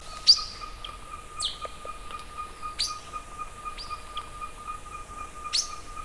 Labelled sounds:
Orinoco Saltator (Saltator orenocensis)
- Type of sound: call
- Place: Guadeloupe area, Lara, Venezuela
- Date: 2000-07-22 09:00
- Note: ID certainty 100%. (Archiv. tape 111 side A track 38 seq. A)